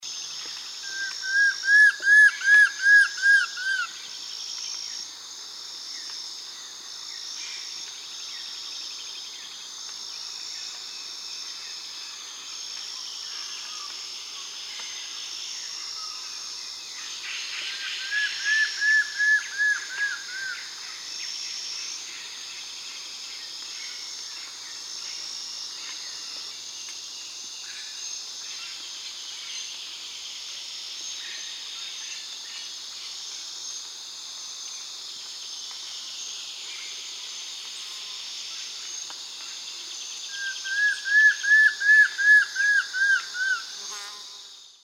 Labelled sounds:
Fasciated Antshrike (Cymbilaimus lineatus)
- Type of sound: song
- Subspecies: lineatus
- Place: Serra do Navio, AP, Brazil
- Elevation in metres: 125
- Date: 2000-12-02 06:59
- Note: Disturbed terra firme forest